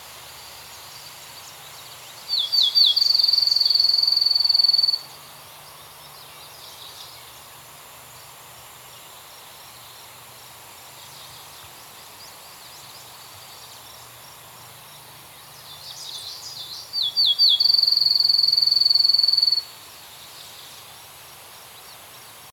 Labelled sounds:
Field Sparrow (Spizella pusilla)
- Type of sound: song